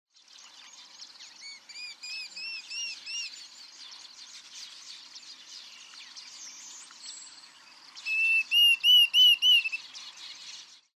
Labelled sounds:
Diederik Cuckoo (Chrysococcyx caprius)
- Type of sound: call, song
- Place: Muzi Pan, Kwazulu-Natal, South Africa
- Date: 2014-11-03 07:00